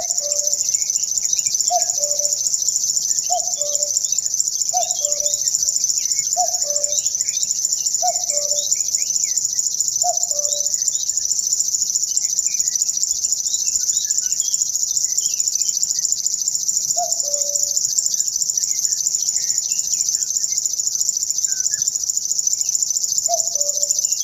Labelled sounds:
River Warbler (Locustella fluviatilis)
- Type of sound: song